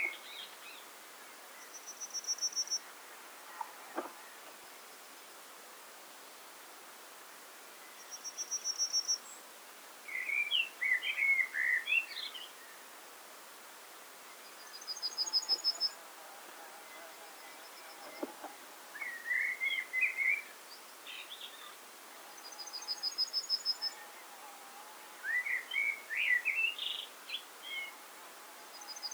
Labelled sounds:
Common Blackbird (Turdus merula)
- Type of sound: song